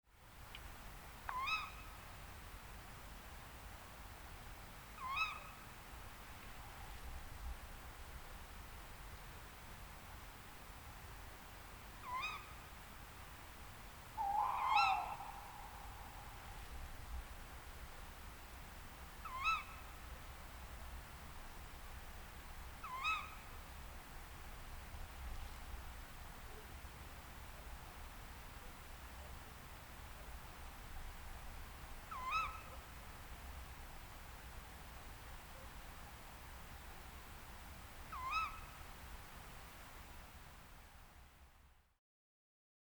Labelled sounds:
Tawny Owl (Strix aluco)
- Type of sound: call
- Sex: female, male
- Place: Gmina Chorzele, Przasnysz County, mazowieckie, Poland
- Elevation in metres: 170
- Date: 2014-04-28 21:30
- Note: Tawny Owl calls stimulated, using playback of Aegolius funereus